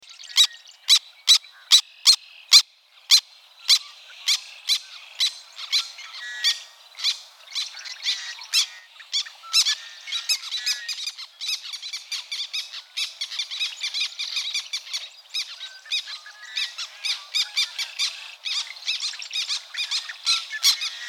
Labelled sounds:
Black Tern (Chlidonias niger)
- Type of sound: call
- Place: Arrowwood NWR, Stutsman Co., North Dakota, United States
- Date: 2007-06-14 17:20